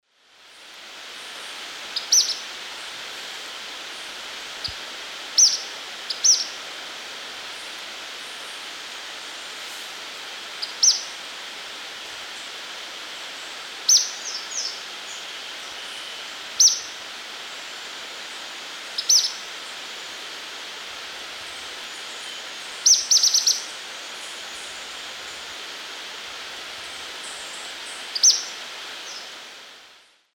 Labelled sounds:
Ornate Flycatcher (Myiotriccus ornatus)
- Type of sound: call
- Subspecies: phoenicurus
- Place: Zamora-Chinchipe: Río Bombuscaro, Ecuador
- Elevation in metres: 1000
- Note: Moore et al. 2013: Bird Sounds of Ecuador DVD Excited pair